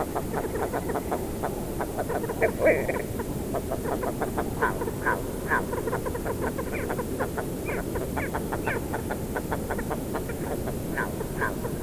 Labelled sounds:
Willow Ptarmigan (Lagopus lagopus)